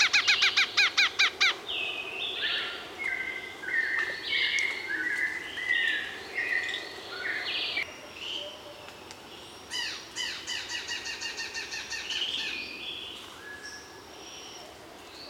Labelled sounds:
Grey-hooded Flycatcher (Mionectes rufiventris)